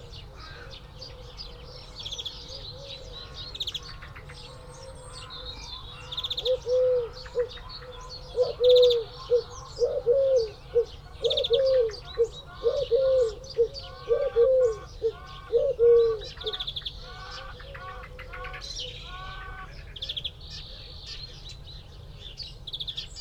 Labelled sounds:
Eurasian Collared Dove (Streptopelia decaocto)